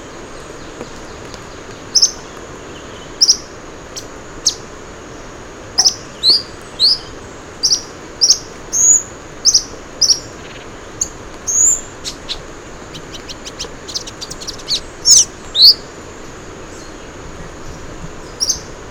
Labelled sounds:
Scaly-breasted Hummingbird (Phaeochroa cuvierii)
- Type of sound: song